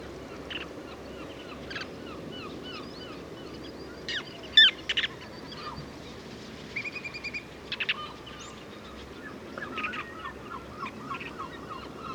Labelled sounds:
Ruddy Turnstone (Arenaria interpres)
- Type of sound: flight call
- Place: Île-de-Sein, Finistère, Bretagne, France
- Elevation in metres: 0
- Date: 2020-08-31 07:00